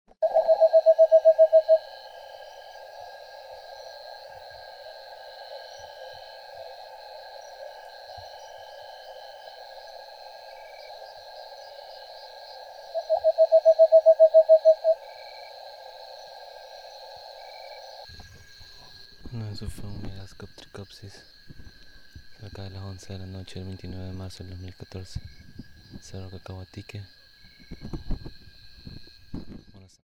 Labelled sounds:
Whiskered Screech Owl (Megascops trichopsis)
- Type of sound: song
- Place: Morazan, El Salvador
- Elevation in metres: 1400
- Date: 2014-03-29 22:00
- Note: Amplified recording. Recorded at Cerro Cacahuatique Natural Protected Area